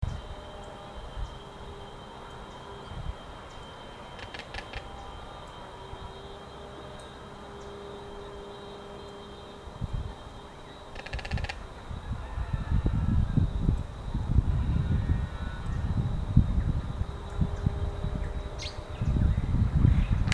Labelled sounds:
Crested Caracara (Caracara plancus)
- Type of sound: call
- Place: Laguna Villa Royal, Caserío La Paz, Honduras
- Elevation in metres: 1000
- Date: 2017-04-13 09:00